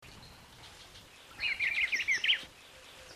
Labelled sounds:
Whistling Cisticola (Cisticola lateralis)
- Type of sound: song
- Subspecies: antinorii
- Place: Kavirondo Escarpment, Kenya
- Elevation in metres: 1400
- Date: 2012-02-18 09:00